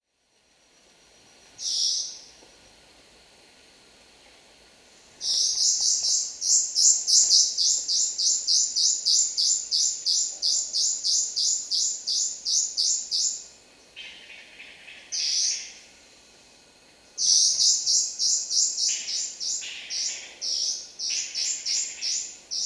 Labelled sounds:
White-crowned Forktail (Enicurus leschenaulti)
- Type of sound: call
- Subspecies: indicus
- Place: Thi Nuey Station, Thung Yai Naresuan Wildlife Sanctuary, Thailand
- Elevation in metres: 900
- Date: 2016-12-30 17:48